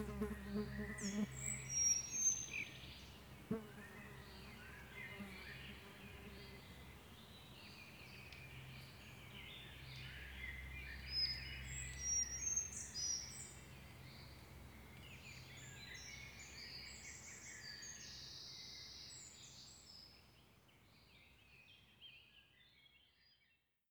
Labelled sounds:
Collared Flycatcher (Ficedula albicollis)
- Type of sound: song